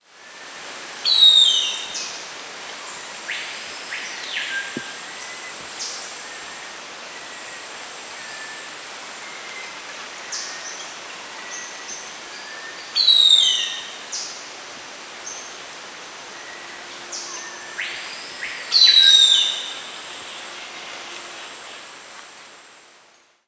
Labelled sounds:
Black-faced Hawk (Leucopternis melanops)
- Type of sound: song
- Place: Montagne des Singes, Kourou, French Guiana
- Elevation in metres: 60
- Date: 2020-01-23 14:00